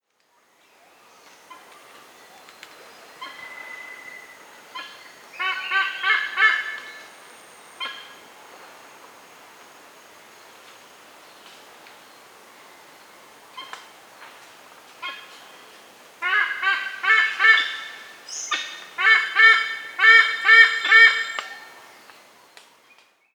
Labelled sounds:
White-bellied Sea Eagle (Haliaeetus leucogaster)
- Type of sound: call
- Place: Khlong Suan, Khlong Saeng Wildlife Sanctuary, Suratthani Province, Thailand
- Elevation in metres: 110
- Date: 2016-03-09 06:50